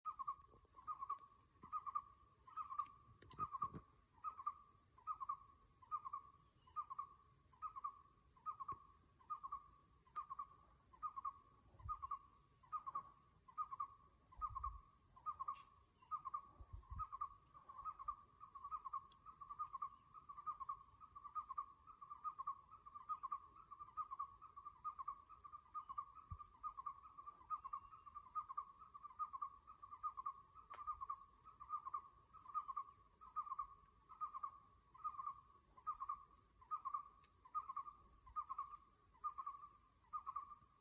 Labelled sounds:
Moustached Barbet (Psilopogon incognitus)
- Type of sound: call
- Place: Kirirom National Park (near Traeng Trayueng), Phnom Sruoch, Kampong Speu Province, Cambodia
- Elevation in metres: 650
- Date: 2022-01-29 15:00